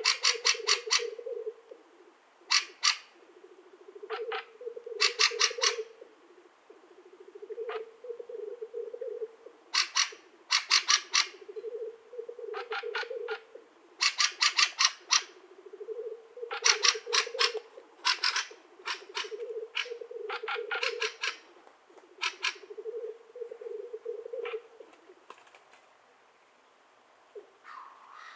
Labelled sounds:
Black Grouse (Lyrurus tetrix)